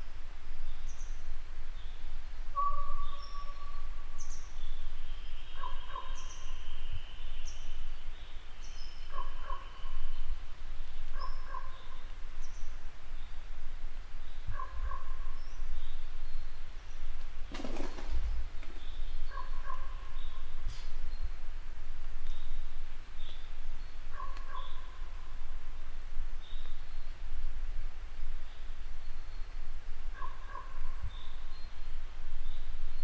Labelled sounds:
Northern Raven (Corvus corax)
- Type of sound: call